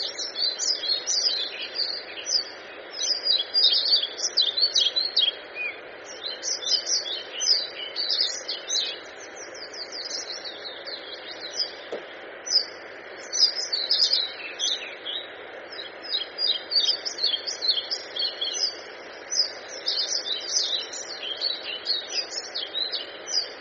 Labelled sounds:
European Pied Flycatcher (Ficedula hypoleuca)
- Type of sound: song